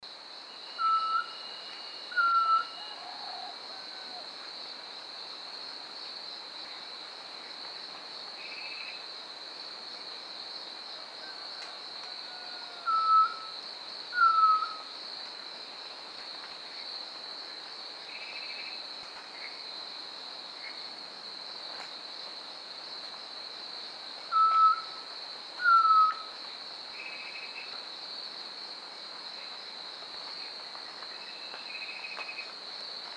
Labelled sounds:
Mindanao Scops Owl (Otus mirus)
- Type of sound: song
- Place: New Bataan, Compostela Valley, Davao Region, Philippines
- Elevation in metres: 1100
- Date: 2020-02-15 04:50